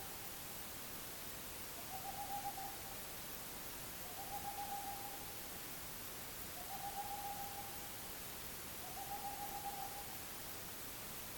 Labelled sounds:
Boreal Owl (Aegolius funereus)
- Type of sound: song